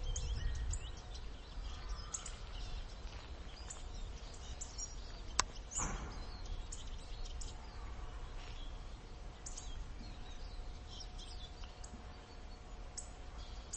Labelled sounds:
Hawfinch (Coccothraustes coccothraustes)
- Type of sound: call